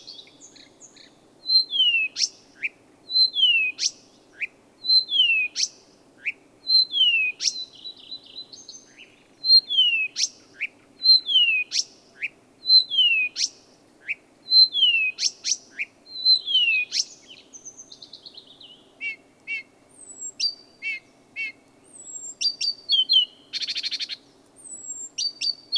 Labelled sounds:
Blyth's Reed Warbler (Acrocephalus dumetorum)